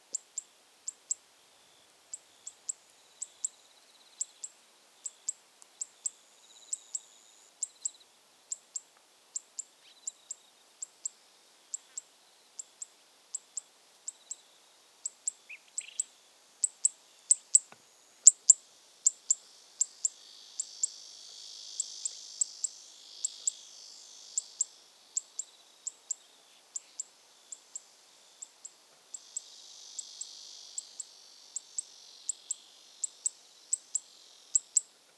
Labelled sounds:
Zitting Cisticola (Cisticola juncidis)
- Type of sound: song